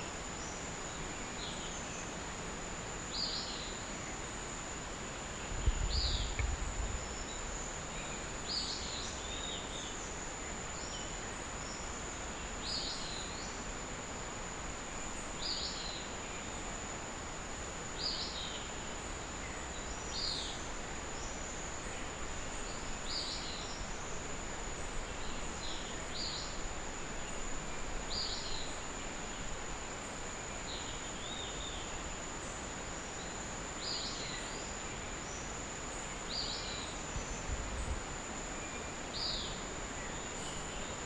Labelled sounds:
Caribbean Elaenia (Elaenia martinica)
- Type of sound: song